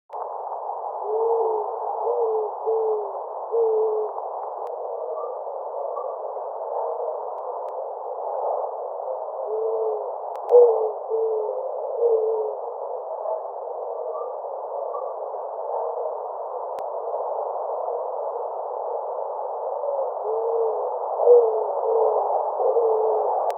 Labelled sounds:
Eared Dove (Zenaida auriculata)
- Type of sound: song
- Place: Villa Carlos Paz, Punilla, Córdoba, Argentina
- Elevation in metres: 700
- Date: 2023-07-11 09:30